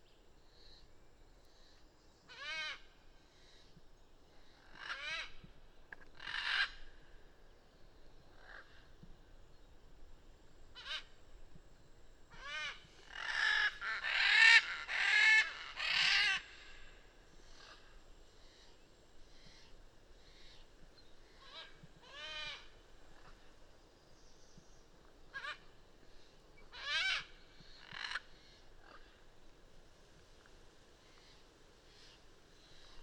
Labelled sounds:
Military Macaw (Ara militaris)
- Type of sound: call